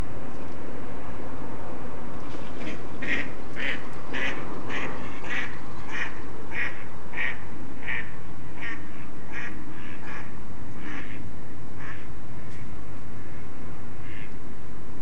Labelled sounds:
Mallard (Anas platyrhynchos)
- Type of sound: call
- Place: Ireland (near Cobh), Cork, County Cork, Ireland
- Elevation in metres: 30
- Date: 2021-03-16 3:00